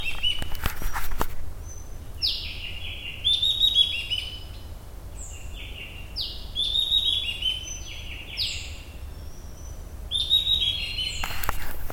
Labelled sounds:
Mountain Wren-Babbler (Gypsophila crassa)
- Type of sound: call
- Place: Mt Kinabalu National Park, Malaysia
- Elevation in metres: 1600
- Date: 2018-04-05 08:30